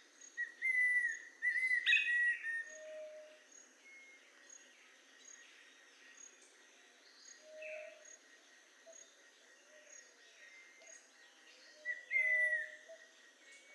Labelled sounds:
Cinnamon Attila (Attila cinnamomeus)
- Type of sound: song